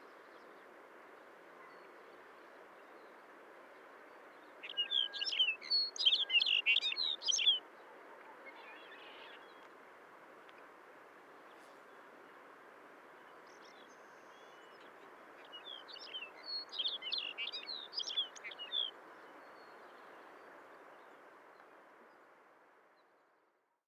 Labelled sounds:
Lapland Longspur (Calcarius lapponicus)
- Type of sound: song